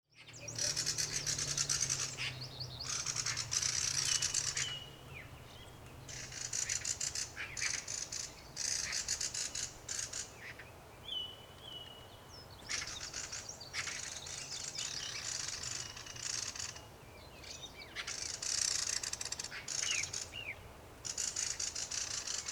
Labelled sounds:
Mistle Thrush (Turdus viscivorus)
- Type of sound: alarm call
- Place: Khakestar, Razavi Khorasan Province, Iran
- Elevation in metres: 1800
- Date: 2022-05-02 12:30